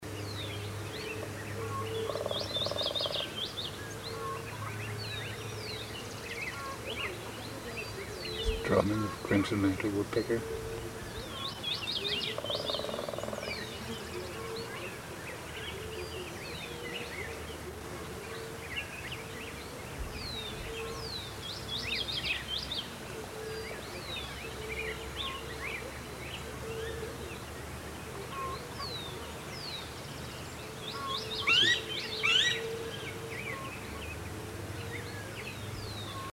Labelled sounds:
Crimson-mantled Woodpecker (Colaptes rivolii)
- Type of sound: call, drumming
- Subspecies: brevirostris
- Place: Azuay: upper Yunguilla Valley, Ecuador
- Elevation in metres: 1650
- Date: 2004-03-02 10:17